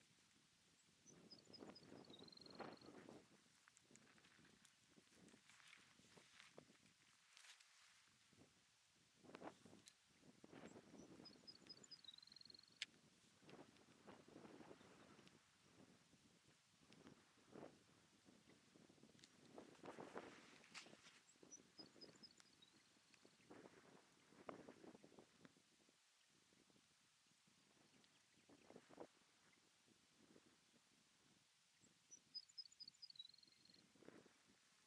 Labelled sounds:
Baird's Sparrow (Centronyx bairdii)
- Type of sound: song
- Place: Soapstone Prairie Natural Area Pronghorn Loop, Larimer County, Colorado, United States
- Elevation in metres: 1900
- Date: 2016-07-13 08:30